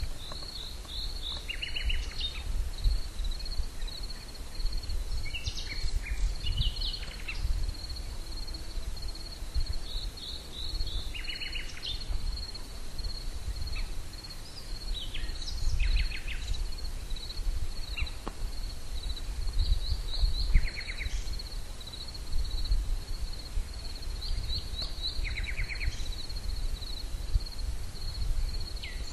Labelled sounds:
Common Nightingale (Luscinia megarhynchos)
- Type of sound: song
- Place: Cilento and Vallo di Diano National Park (near Roccagloriosa), Province of Salerno, Campania, Italy
- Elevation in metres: 440
- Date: 2013-04-25 23:00